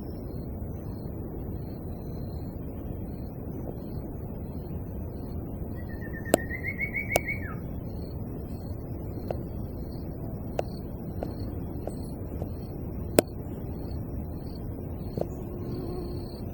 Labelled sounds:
Rusty-breasted Antpitta (Grallaricula ferrugineipectus)
- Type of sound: song